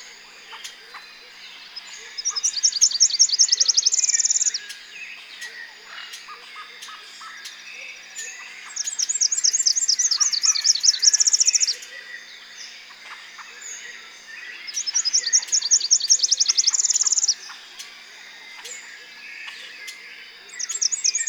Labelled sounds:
Tropical Parula (Setophaga pitiayumi)
- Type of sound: song